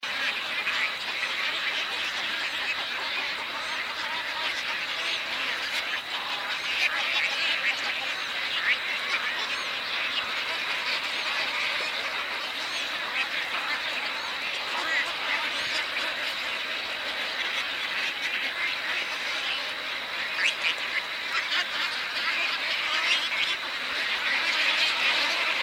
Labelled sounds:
White-faced Ibis (Plegadis chihi)
- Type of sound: call, colony chatter
- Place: Woodland/Davis Clean Water Facility, Yolo County, California, United States
- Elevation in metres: 10
- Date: 2019-06-14 17:30